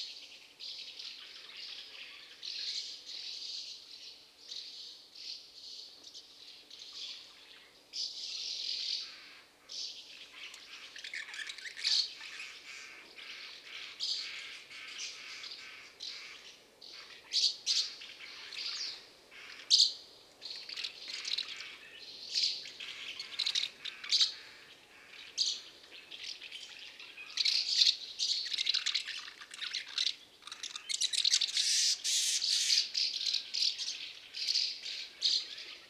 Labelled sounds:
Common House Martin (Delichon urbicum)
- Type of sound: flight call